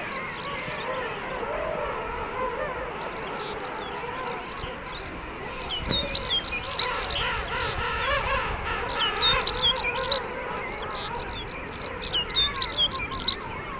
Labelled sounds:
South Georgia Pipit (Anthus antarcticus)
- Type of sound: song